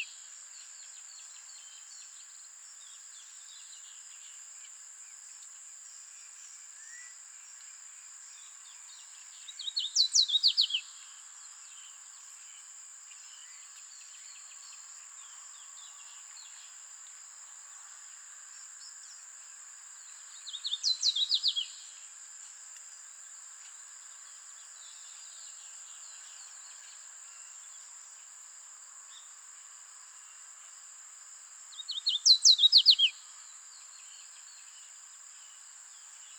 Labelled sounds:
Mangrove Warbler (Setophaga petechia)
- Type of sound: song